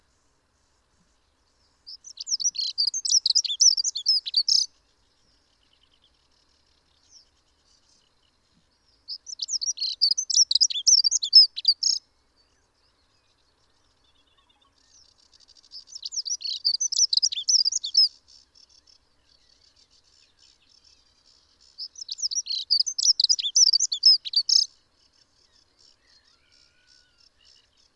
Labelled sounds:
Dunnock (Prunella modularis)
- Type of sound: song
- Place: Saint-Côme-du-Mont, Manche, Normandie, France
- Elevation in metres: 0
- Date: 2019-04-23 18:00